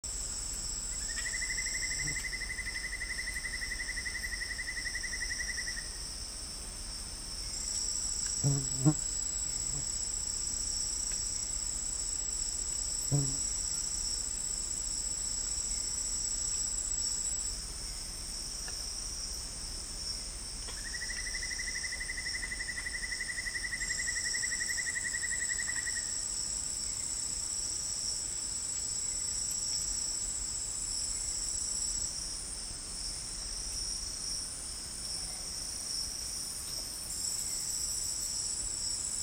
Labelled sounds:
White-necked Puffbird (Notharchus hyperrhynchus)
- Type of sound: song
- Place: Centro de Investigación y Conservación de Río Los Amigos (CICRA), Peru
- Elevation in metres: 260
- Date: 2018-07-06 08:30